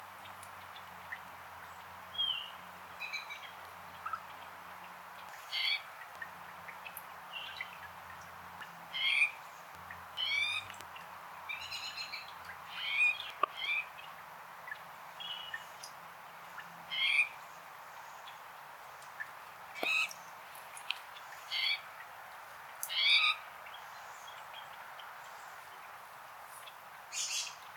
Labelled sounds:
Spotted Towhee (Pipilo maculatus)
- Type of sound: call
- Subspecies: oregonus
- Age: adult
- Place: Swan Lake, Victoria, Vancouver Island, BC, Canada
- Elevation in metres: 10
- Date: 2021-11-30 14:00
- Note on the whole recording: Soft winter calls from single individual in dense bushes in flooded woodlands